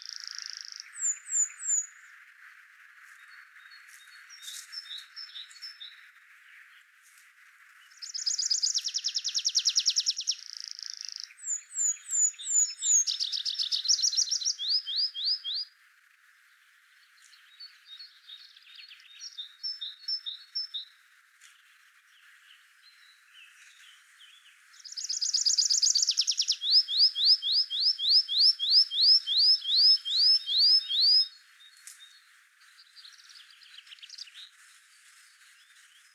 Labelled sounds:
Tree Pipit (Anthus trivialis)
- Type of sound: song